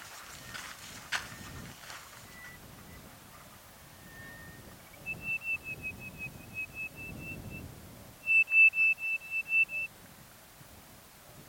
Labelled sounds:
Greater Hoopoe-Lark (Alaemon alaudipes)
- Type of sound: song
- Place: Kutch, Gujarat, India
- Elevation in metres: 20
- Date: 2012-02-23 09:00